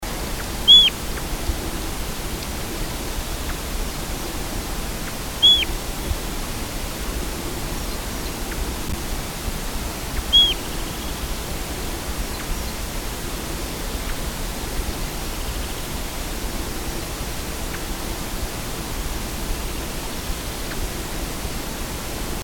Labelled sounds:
Chiguanco Thrush (Turdus chiguanco)
- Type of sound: call
- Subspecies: anthracinus
- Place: La Rioja: near Tres Piedras, Serranías del Famatina, Argentina
- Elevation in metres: 3140
- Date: 2019-11-03 07:15